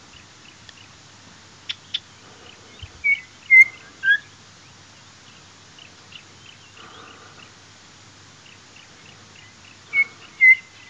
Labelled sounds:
Chinspot Batis (Batis molitor)
- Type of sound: call
- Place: Bedford, Eastern Cape, South Africa
- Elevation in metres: 1000
- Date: 2017-03-27 06:50